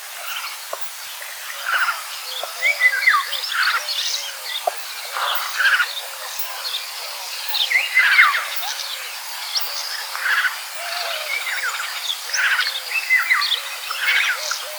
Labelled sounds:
Great Spotted Cuckoo (Clamator glandarius)
- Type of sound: call, flight call
- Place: Montaud, Hérault, Occitanie, France
- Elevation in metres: 120
- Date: 2017-05-27 19:00